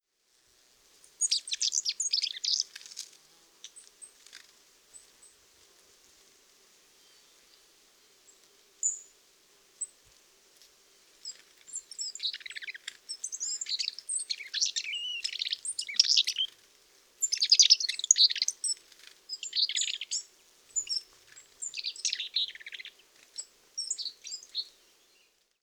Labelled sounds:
Willow Tit (Poecile montanus)
- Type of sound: subsong
- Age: juvenile
- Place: Isklinten, Sävar, Västerbotten, Sweden
- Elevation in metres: 280
- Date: 2022-07-09 07:14
- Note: Recorded: General observations: Old northern coniferous forest (Isklinten Nature Reserve), mostly Scots pine but also some dense stands of Norway spruces, grow close to a small woodland lake. A couple of Willow tits move through the canopy. Cloudy. Temperature: 16°C/60.8 °F. Northerly wind, light breeze breeze. Recording remarks: Cramp and Perrins (1993) separates between subsong by adult birds and song by juveniles, although they sound alike. Juveniles are not distinguisable in the field from adult birds, but the sounds were recorded during a time of year when the Willow tit chicks can be expected to be fledged. Moreover, adult subsong is most likely to occur during off-breeding season. The recorded sounds are thus interpreted to be made by juveniles. Signal-to-noise ratio, SNR(ISO/ITU): 50 dB Sound classification and rendering: Cramp, S. and Perrins, C. M. (ed.) (1993) The Birds of the Western Palearctic, Volume 7: Flycatchers to Shrikes. Oxford University Press, Oxford. Other distinguishable species: